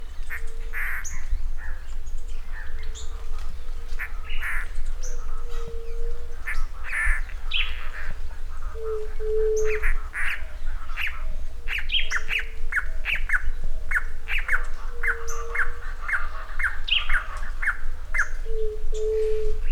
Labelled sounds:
Mato Grosso Antbird (Cercomacra melanaria)
- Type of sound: song
- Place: Estancia Capinzal, Bolivia
- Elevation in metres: 140
- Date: 2015-08-30 08:40
- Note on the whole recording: A pair in understory of tall secondary woodland